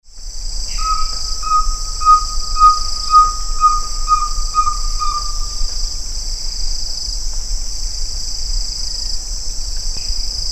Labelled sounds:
Rusty-belted Tapaculo (Liosceles thoracicus)
- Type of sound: song
- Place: Pantiacolla Lodge, Manu, Madre de Dios, Peru
- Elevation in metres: 450
- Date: 2008-04-23 13:40